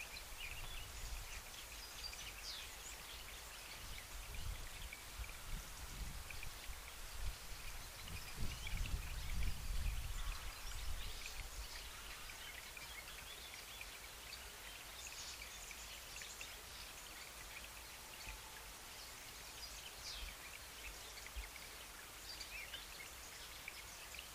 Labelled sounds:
Lesser Spotted Woodpecker (Dryobates minor)